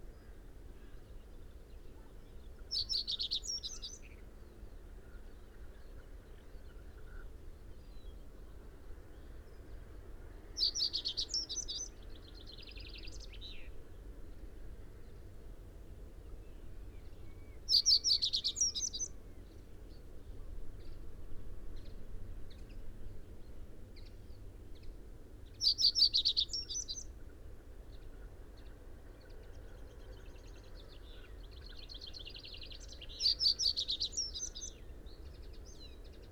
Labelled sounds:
Common Reed Bunting (Emberiza schoeniclus)
- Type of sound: song